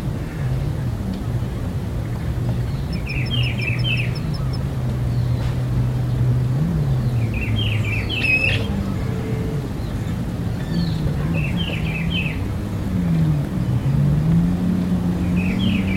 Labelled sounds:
Rufous-browed Peppershrike (Cyclarhis gujanensis)
- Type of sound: song